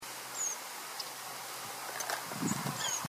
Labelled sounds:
Red-throated Pipit (Anthus cervinus)
- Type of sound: flight call
- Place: Rocky Point Bird Observatory, Vancouver Island, BC, Canada
- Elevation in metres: 5
- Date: 2013-10-08 10:30
- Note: Two flight calls from a bird which flushed from a short grass field